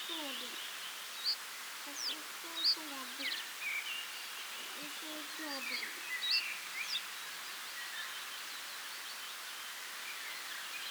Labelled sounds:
Common Reed Bunting (Emberiza schoeniclus)
- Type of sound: song